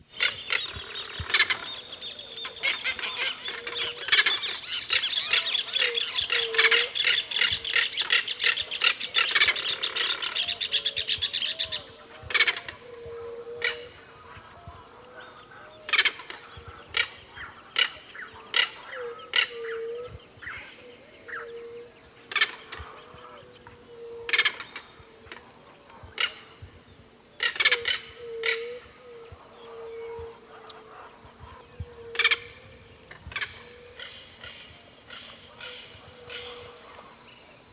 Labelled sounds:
Crested Caracara (Caracara plancus)
- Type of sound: call
- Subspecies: plancus
- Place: Pantanal, Pixaim area, Mato Grosso, Brazil
- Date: 2005-08-01 06:00
- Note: ID certainty 100%. (Archiv. tape 379 side A track 14 seq. A)